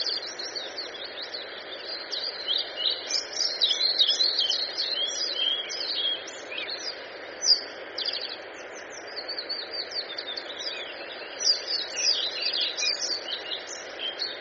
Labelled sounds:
European Pied Flycatcher (Ficedula hypoleuca)
- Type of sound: song